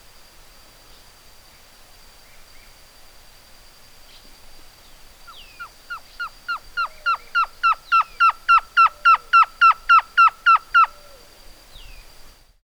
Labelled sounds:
Surucua Trogon (Trogon surrucura)
- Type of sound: song